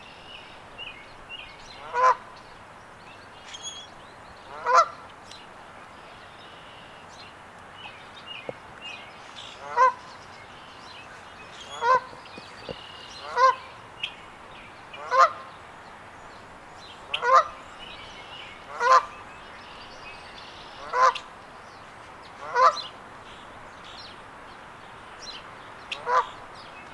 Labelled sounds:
Canada Goose (Branta canadensis)